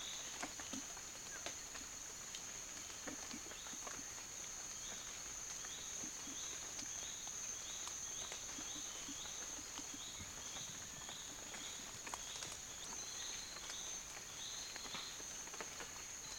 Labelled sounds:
Salvin's Curassow (Mitu salvini)
- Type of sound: call